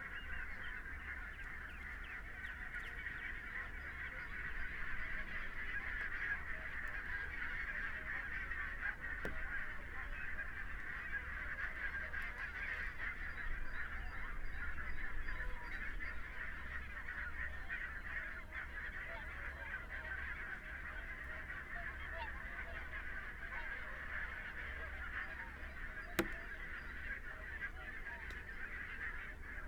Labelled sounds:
Barnacle Goose (Branta leucopsis)